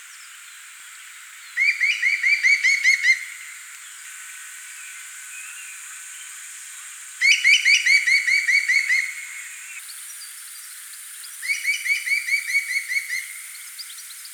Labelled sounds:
Iberian Green Woodpecker (Picus sharpei)
- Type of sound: song
- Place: Monchique, Monchique, Faro, Portugal
- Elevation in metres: 650
- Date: 2019-06-29 10:30
- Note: three strophes of song, combined out of three recordings, gaps between spontaneous songs shortened